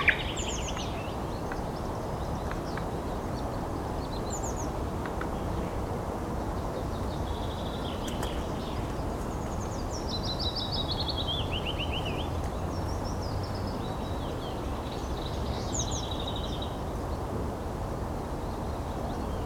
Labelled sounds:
Thrush Nightingale (Luscinia luscinia)